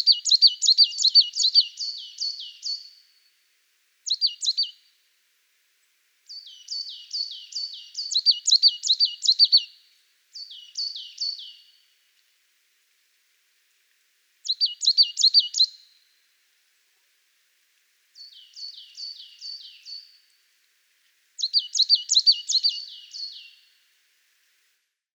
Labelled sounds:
Coal Tit (Periparus ater)
- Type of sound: song